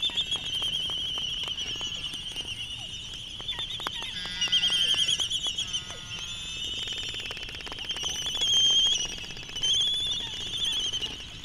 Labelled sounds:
Laysan Albatross (Phoebastria immutabilis)